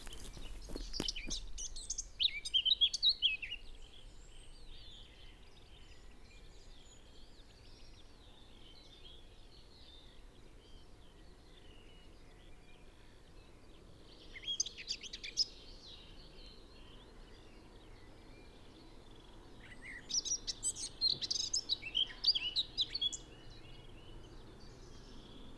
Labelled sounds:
Eurasian Blackcap (Sylvia atricapilla)
- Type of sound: song
- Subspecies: atricapilla
- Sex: male
- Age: adult
- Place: Ryedale District (near West Lutton), North Yorkshire, England, United Kingdom
- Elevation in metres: 100
- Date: 2022-04-15 07:48